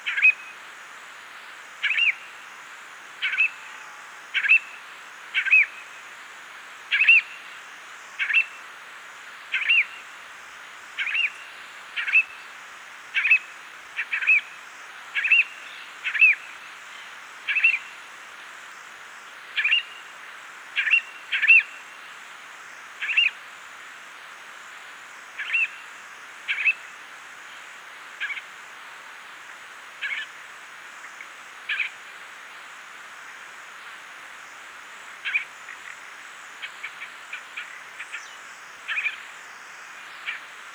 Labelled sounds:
Yellow-rumped Marshbird (Pseudoleistes guirahuro)
- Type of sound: call